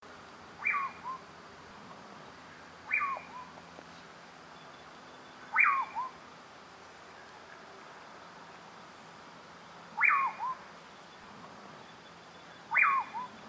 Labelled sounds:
Pauraque (Nyctidromus albicollis)
- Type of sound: song
- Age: adult
- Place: Parque Estadual Altamiro de Moura Pacheco, Goianápolis, Goiás, Brazil
- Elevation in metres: 800
- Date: 2022-08-19 5:17